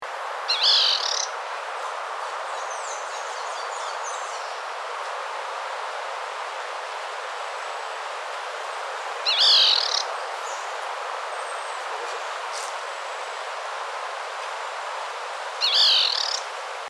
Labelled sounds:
Rufous-breasted Wren (Pheugopedius rutilus)
- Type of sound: call
- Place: Parque Metropolitano, Panama
- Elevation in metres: 50
- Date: 2009-03-17 10:00